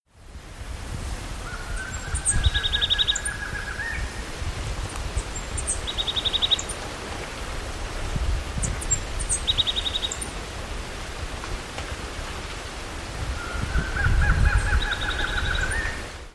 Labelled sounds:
Streak-backed Antshrike (Thamnophilus insignis)
- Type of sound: song
- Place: La Escalera, Bolívar, Venezuela
- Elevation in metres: 1400
- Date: 2007-03-11 00:00